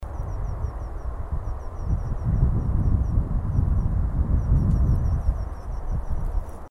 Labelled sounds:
Eurasian Penduline Tit (Remiz pendulinus)
- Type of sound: call
- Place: Thurrock (near Purfleet), Essex, England, United Kingdom
- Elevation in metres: 0
- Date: 2009-01-07 10:00